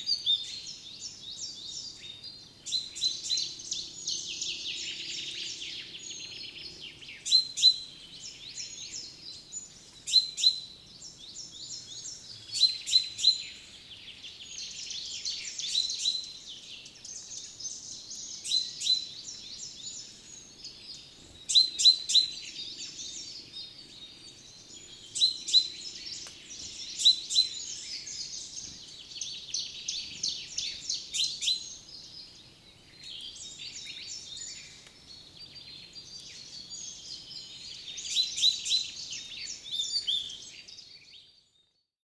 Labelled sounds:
Great Tit (Parus major)
- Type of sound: call